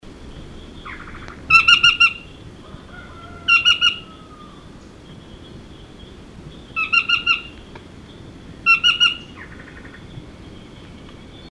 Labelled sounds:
Narino Tapaculo (Scytalopus vicinior)
- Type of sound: scold
- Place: Pichincha: turnoff to Mindo, Ecuador
- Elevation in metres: 1700
- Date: 1991-04-27 06:07